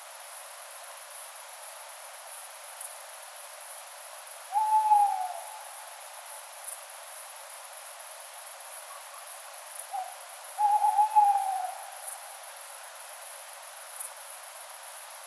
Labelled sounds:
Tawny Owl (Strix aluco)
- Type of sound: song